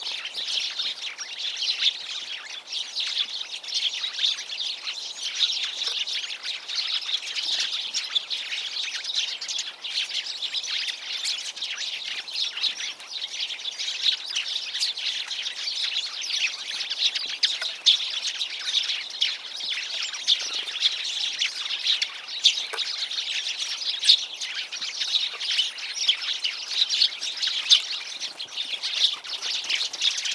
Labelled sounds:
Eurasian Tree Sparrow (Passer montanus)
- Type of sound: call